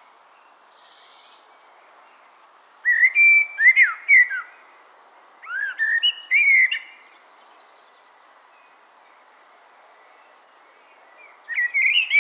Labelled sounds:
Common Blackbird (Turdus merula)
- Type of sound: song